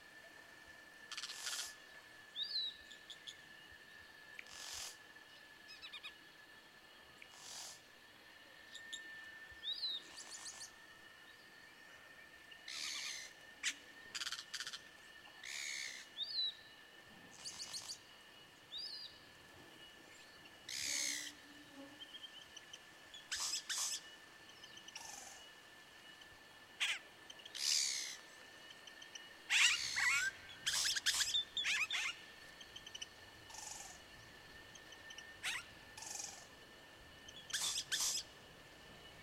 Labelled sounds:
Yellow-rumped Cacique (Cacicus cela)